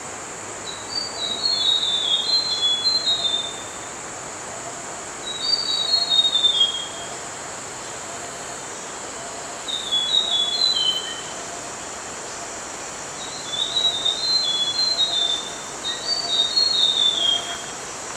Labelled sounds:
Brown Fulvetta (Alcippe brunneicauda)
- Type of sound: song
- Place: Poring Hot Springs, Sabah, Malaysia
- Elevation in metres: 750
- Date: 2019-02-28 13:19
- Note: Several birds